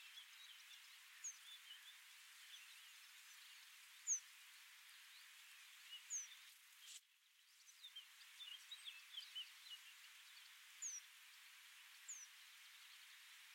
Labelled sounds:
Eurasian Penduline Tit (Remiz pendulinus)
- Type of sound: call
- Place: Rothrist, Zofingen, Aargau, Switzerland
- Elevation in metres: 400
- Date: 2019-04-14 11:15